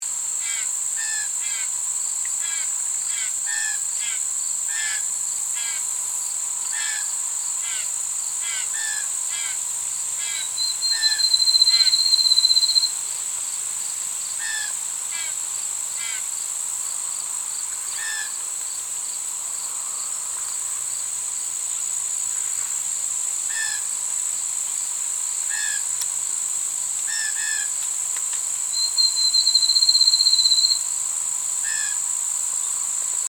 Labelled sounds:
Blue Jay (Cyanocitta cristata)
- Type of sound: call
- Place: Tama (near Burlington), Des Moines, Iowa, United States
- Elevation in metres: 220
- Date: 2020-08-27 09:30